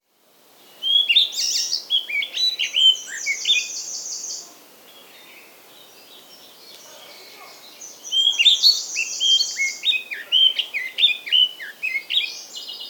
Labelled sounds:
Green-backed Flycatcher (Ficedula elisae)
- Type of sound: song
- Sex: male
- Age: adult
- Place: 西灵山(West Lingshan), Hebei, China
- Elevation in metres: 1650
- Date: 2023-07-01 07:38
- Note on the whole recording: male singing openly on branches overhead, mostly sitting still